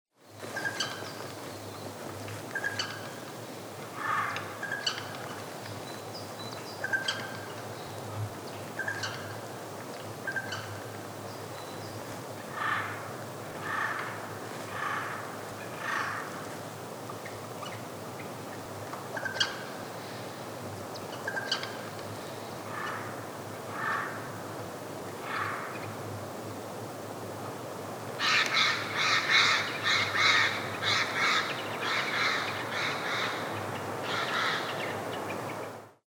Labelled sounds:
Eurasian Jay (Garrulus glandarius)
- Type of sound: call
- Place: Sweden Östervåla area, Uppland, Sweden
- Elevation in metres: 50
- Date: 2012-03-03 09:40